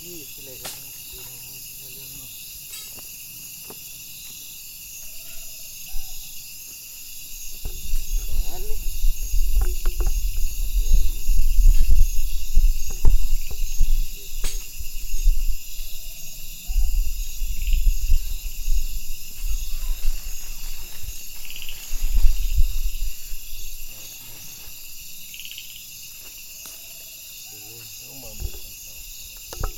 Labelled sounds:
Tropical Screech Owl (Megascops choliba)
- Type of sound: song